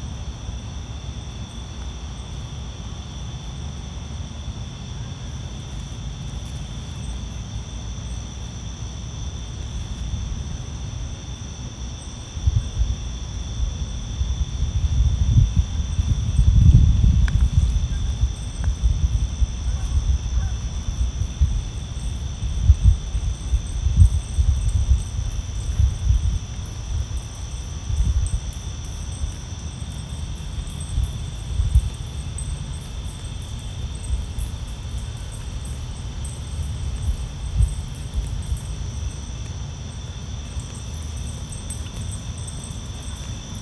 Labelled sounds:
Pine Tree Cricket (Oecanthus pini)
- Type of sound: calling song